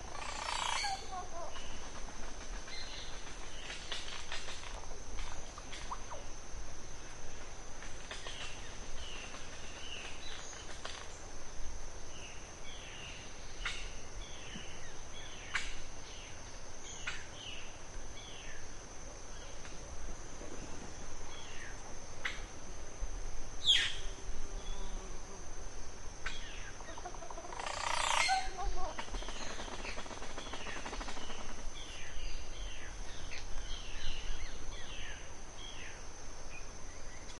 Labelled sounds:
Crested Oropendola (Psarocolius decumanus)
- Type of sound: song